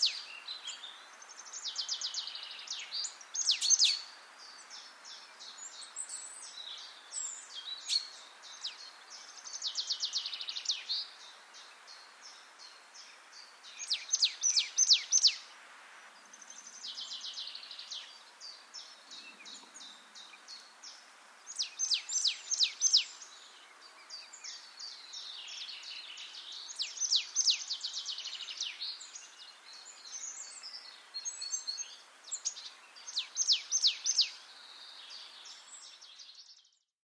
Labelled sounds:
Marsh Tit (Poecile palustris)
- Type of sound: call